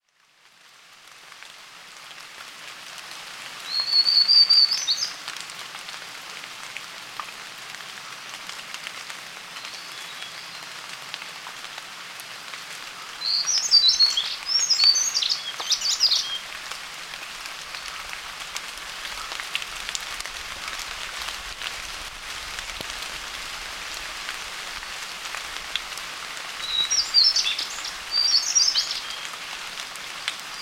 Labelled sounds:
Himalayan Shortwing (Brachypteryx cruralis)
- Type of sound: song
- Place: Ang Ka Summit Trail, Doi Inthanon National Park, Thailand
- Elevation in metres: 2600
- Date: 2014-07-08 17:30